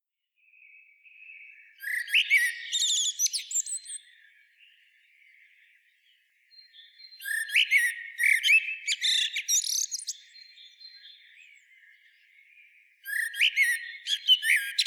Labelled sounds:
Common Blackbird (Turdus merula)
- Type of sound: song
- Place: Essen-Werden, Ruhrgebiet, Nordrhein-Westfalen, Germany
- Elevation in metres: 90
- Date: 2016-05-21 04:51